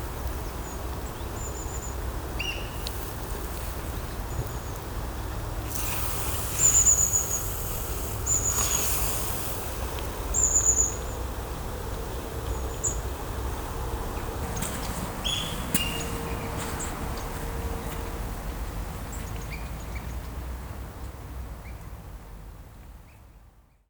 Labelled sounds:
Eurasian Oystercatcher (Haematopus ostralegus)